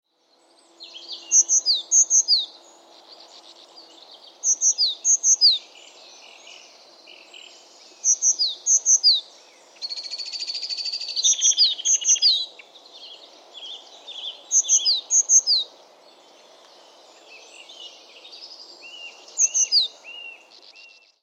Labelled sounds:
Great Tit (Parus major)
- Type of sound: song
- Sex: male
- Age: adult
- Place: Embalse da Fervenza, Brandomil, Zas, Galicia, Spain
- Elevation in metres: 280
- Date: 2023-04-07 11:00